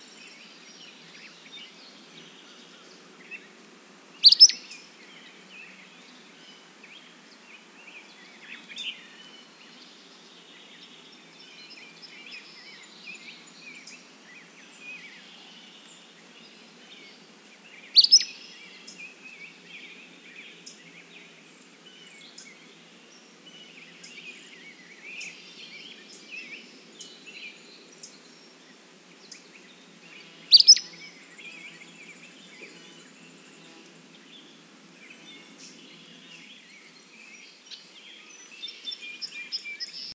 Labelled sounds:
Acadian Flycatcher (Empidonax virescens)
- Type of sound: song